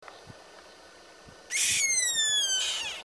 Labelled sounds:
Chimango Caracara (Milvago chimango)
- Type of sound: call
- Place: Piriápolis, Uruguay
- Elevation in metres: 00
- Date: 2008-01-06 17:30